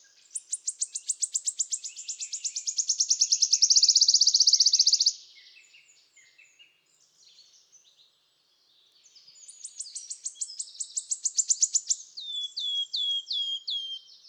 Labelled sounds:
Wood Warbler (Phylloscopus sibilatrix)
- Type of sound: song